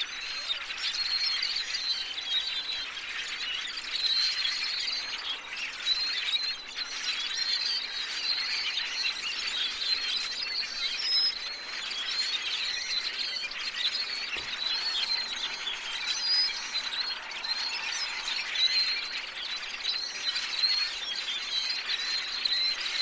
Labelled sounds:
Rusty Blackbird (Euphagus carolinus)